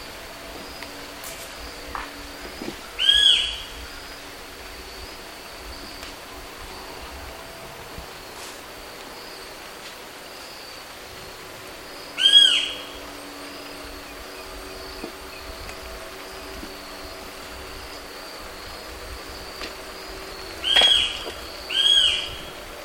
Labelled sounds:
Banded Woodpecker (Chrysophlegma miniaceum)
- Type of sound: call